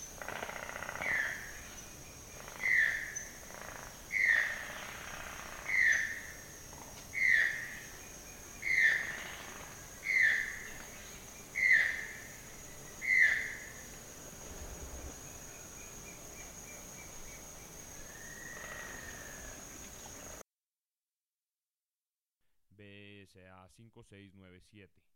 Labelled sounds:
Channel-billed Toucan (Ramphastos vitellinus)
- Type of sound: song